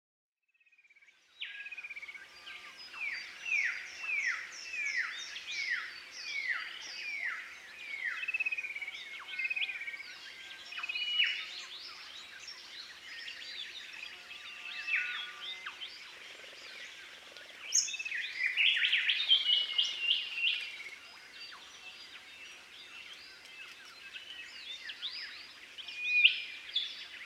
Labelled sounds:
Rufous Whistler (Pachycephala rufiventris)
- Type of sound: song
- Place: Barren Grounds, New South Wales, Australia
- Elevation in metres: 600
- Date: 2012-10-16 06:30